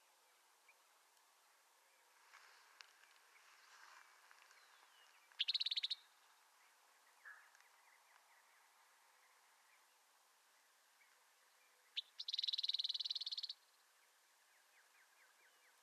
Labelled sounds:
Western Meadowlark (Sturnella neglecta)